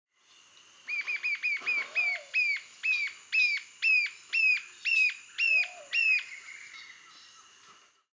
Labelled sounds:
Green-tailed Jacamar (Galbula galbula)